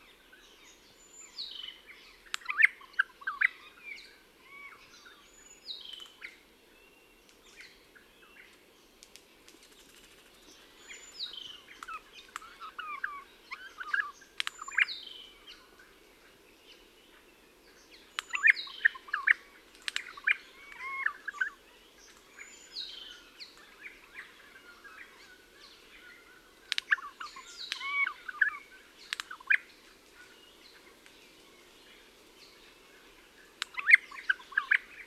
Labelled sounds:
Regent Honeyeater (Anthochaera phrygia)